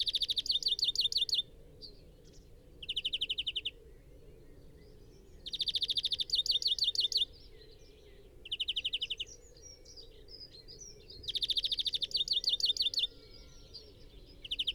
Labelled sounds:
European Greenfinch (Chloris chloris)
- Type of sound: song